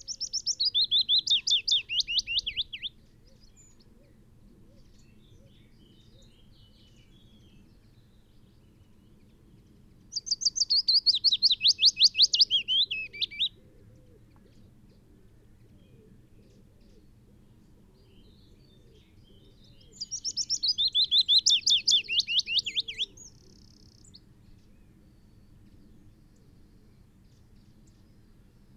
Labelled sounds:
Willow Warbler (Phylloscopus trochilus)
- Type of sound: song